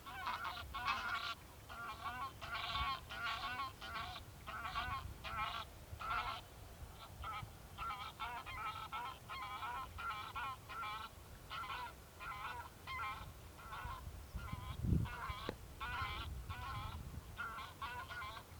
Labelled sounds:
Greylag Goose (Anser anser)
- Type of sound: flight call